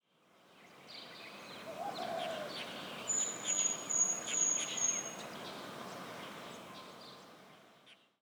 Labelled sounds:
Speckled Piculet (Picumnus innominatus)
- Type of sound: song
- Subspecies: chinensis
- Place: Tianlin Community, Shanghai, China
- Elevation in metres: 10
- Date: 2023-03-04 07:12